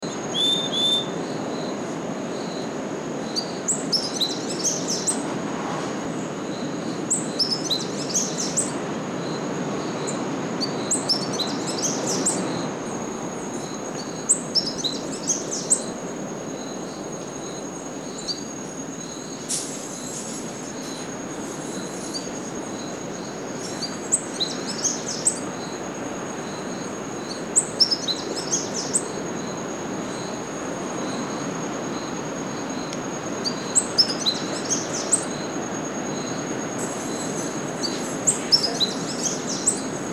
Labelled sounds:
Yellow-crowned Euphonia (Euphonia luteicapilla)
- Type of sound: song
- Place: Dominical, Costa Rica
- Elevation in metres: 5
- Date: 1993-11-27